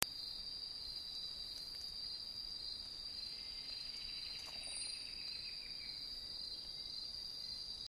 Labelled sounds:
Plain-brown Woodcreeper (Dendrocincla fuliginosa)
- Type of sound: song
- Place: Santa Cecilia, Serrania de San Lucas, Colombia
- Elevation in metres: 1550
- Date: 2010-01-09 06:30
- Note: Bird netted at locality. Not seen on this occasion but a close match for XC recordings, Any better suggestions accepted with thanks